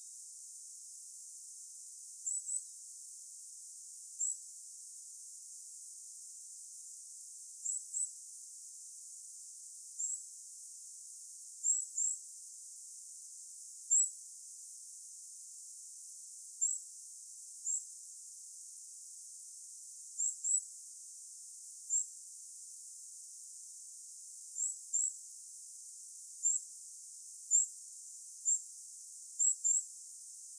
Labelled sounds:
Goldcrest (Regulus regulus)
- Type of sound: call